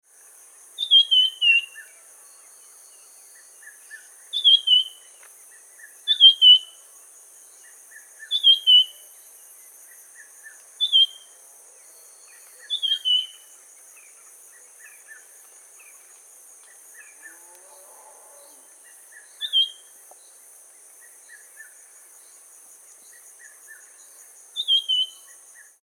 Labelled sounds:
White-browed Scrub Robin (Cercotrichas leucophrys)
- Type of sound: song
- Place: Gwabi River Lodge, Kafue River, Zambia
- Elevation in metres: 380
- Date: 2020-02-11